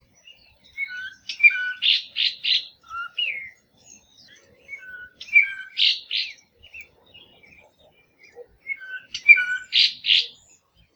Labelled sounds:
Blue Mockingbird (Melanotis caerulescens)
- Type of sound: song
- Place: San Matías Tlalancaleca, Puebla, Mexico
- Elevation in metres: 2200
- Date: 2019-05-03 07:00
- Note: song of an unknown bird , during the first hours of day , ID as Melanotis Caerulescens , Mulato Azul, Blue Mockingbird